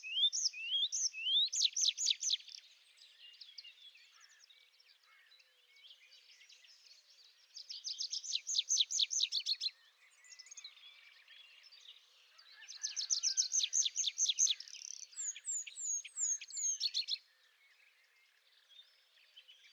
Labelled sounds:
Tree Pipit (Anthus trivialis)
- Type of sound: song